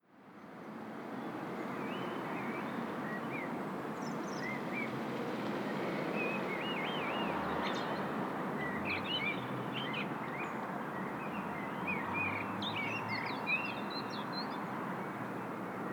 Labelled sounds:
Common Blackbird (Turdus merula)
- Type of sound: song, plasticsong
- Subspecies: merula
- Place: Hochdorf / Enz, Baden-Württemberg, Germany
- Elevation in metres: 360
- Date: 2023-02-13 07:02